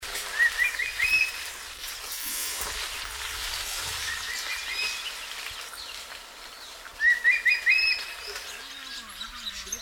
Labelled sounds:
Changeable Hawk-Eagle (Nisaetus cirrhatus)
- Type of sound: call
- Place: Pale-Velsao, Goa, India
- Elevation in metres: 10
- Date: 2015-12-03 08:30